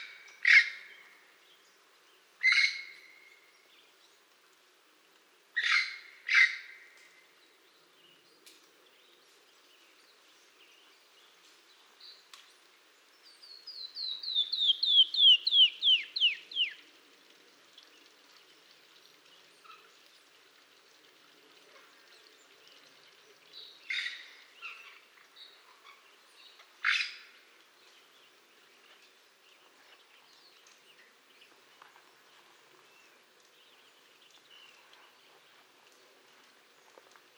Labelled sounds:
Black-throated Magpie-Jay (Calocitta colliei)
- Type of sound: call